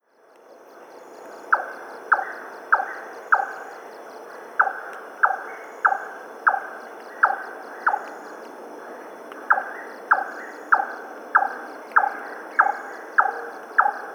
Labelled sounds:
Large-tailed Nightjar (Caprimulgus macrurus)
- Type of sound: song
- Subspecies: johnsoni
- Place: Irawan Eco Park, Puerto Princesa, Palawan, MIMAROPA, Philippines
- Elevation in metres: 50
- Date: 2024-03-21 18:45
- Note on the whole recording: 5-10 individuals present